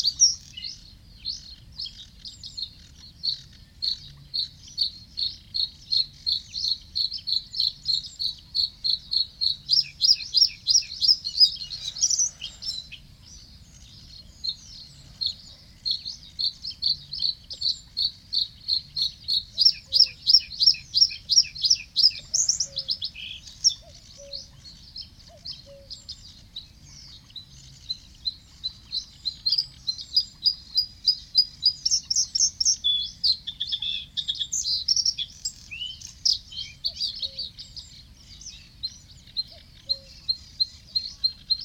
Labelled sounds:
Bluethroat (Luscinia svecica)
- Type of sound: song